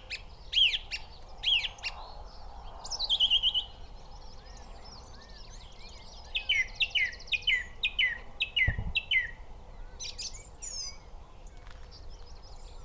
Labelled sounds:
Song Thrush (Turdus philomelos)
- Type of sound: song